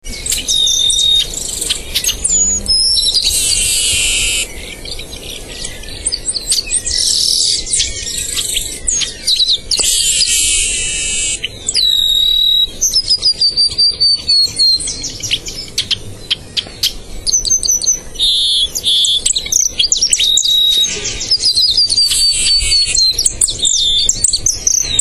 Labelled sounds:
Chestnut-capped Blackbird (Chrysomus ruficapillus)
- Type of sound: song
- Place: Salto . Colonia Rubio, Uruguay
- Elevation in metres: 100
- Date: 2012-09-22 14:00